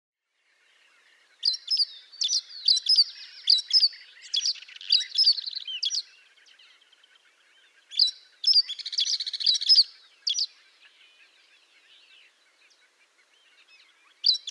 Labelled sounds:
Patagonian Sierra Finch (Phrygilus patagonicus)
- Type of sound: song
- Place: Laguna Sofia, Puerto Natales, XII Región, Chile
- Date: 2018-12-13 07:30